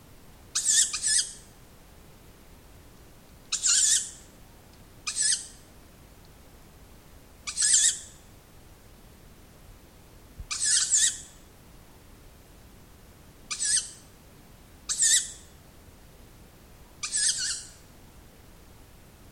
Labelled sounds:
Tawny Owl (Strix aluco)
- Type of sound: begging call